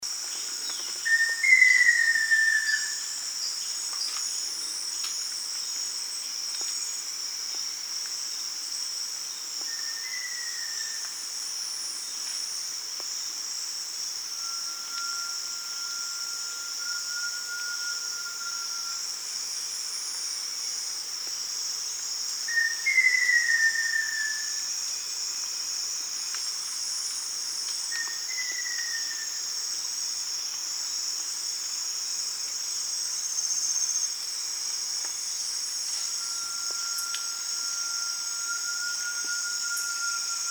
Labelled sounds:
Black-faced Antthrush (Formicarius analis)
- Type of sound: song
- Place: Serra dos Carajás. Road to Salobo, Brazil
- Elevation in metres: 700
- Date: 2002-01-28 18:12
- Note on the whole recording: terra firme forest - second bird singing in background